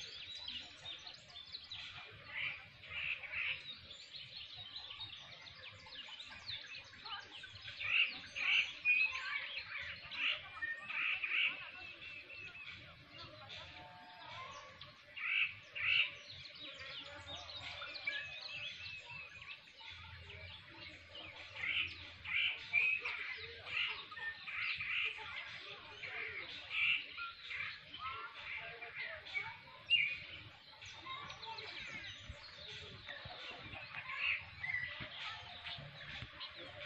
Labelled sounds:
Hildebrandt's Starling (Lamprotornis hildebrandti)
- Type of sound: song